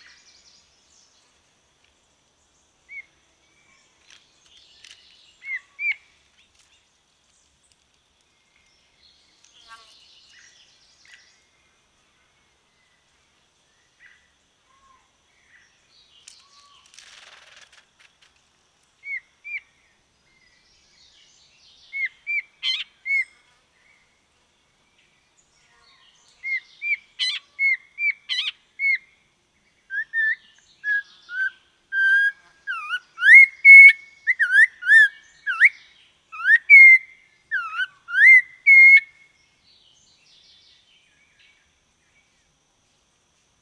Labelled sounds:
Audubon's Oriole (Icterus graduacauda)